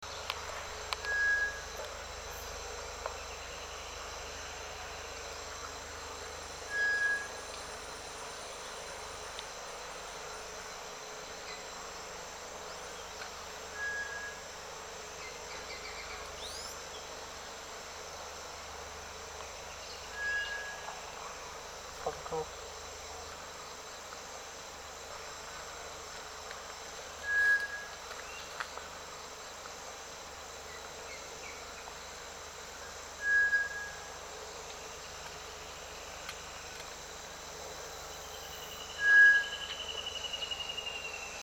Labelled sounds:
Bartlett's Tinamou (Crypturellus bartletti)
- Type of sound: song
- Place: Purus River, Boca do Acre, State of Amazonas, Brazil
- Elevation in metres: 150
- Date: 2016-05-20 06:30
- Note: FCF01663- Fonoteca Casa da Floresta